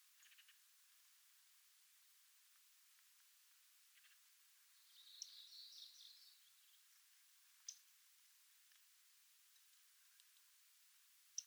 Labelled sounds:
Black-throated Grey Warbler (Setophaga nigrescens)